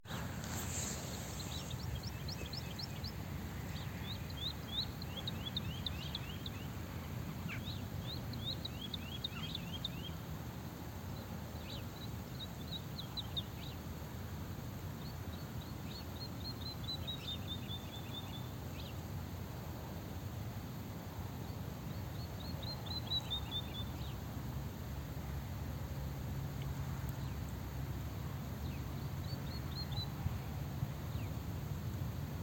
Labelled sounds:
Woodlark (Lullula arborea)
- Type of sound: song
- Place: Soto del Real - Reserva de la biosfera Cuencas altas de los ríos Manzanares, Lozoya y Guadarrama, Spain
- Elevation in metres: 950
- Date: 2020-02-07 12:21